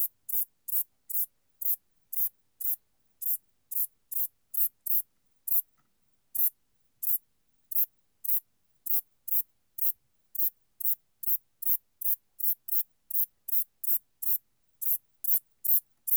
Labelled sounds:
Ephippiger diurnus
- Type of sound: calling song